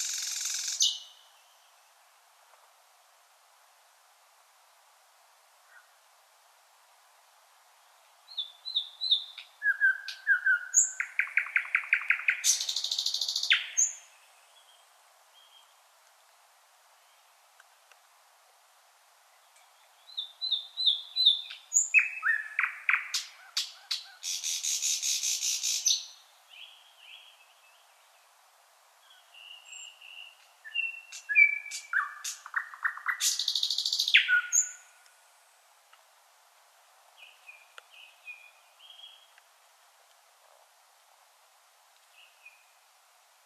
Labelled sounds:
Thrush Nightingale (Luscinia luscinia)
- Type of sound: song